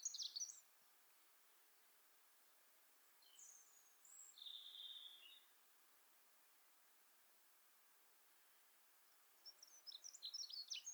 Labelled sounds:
Dunnock (Prunella modularis)
- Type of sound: song